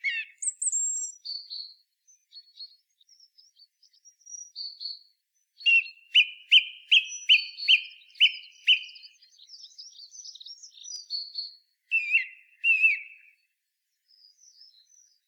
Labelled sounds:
Song Thrush (Turdus philomelos)
- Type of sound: song